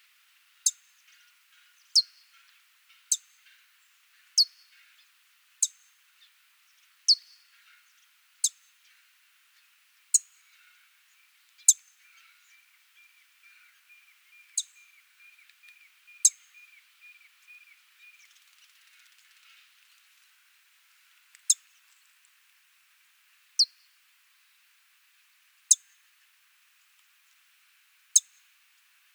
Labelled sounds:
Striped Sparrow (Oriturus superciliosus)
- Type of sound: call